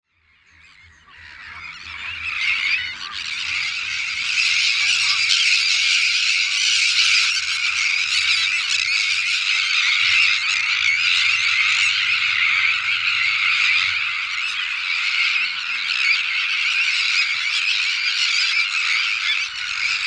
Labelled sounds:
Sandwich Tern (Thalasseus sandvicensis)
- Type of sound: call, song
- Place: Hirsholmene, Frederikshavn, Denmark
- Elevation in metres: 0
- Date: 2020-04-18 13:00
- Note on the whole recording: The terns have just arrived to the colony and perform flock display and flights on the sand beach